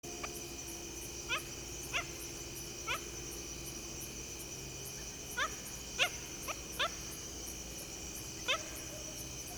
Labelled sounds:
Black Skimmer (Rynchops niger)
- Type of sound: flight call
- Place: Chomes, Puntarenas, Costa Rica
- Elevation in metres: 0
- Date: 2017-01-23 21:00